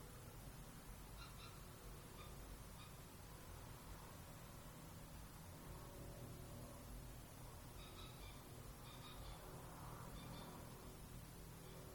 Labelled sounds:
Common Moorhen (Gallinula chloropus)
- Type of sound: call, nocturnal flight call
- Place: Region Hannover (near Uetze), Niedersachsen, Germany
- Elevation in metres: 60
- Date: 2021-07-15 23:45
- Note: Tascam DR-05X – NocMiG recording